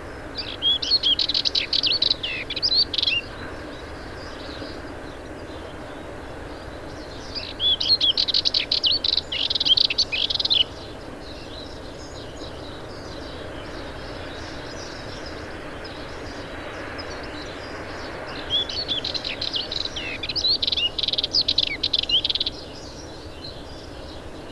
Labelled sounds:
Sardinian Warbler (Curruca melanocephala)
- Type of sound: song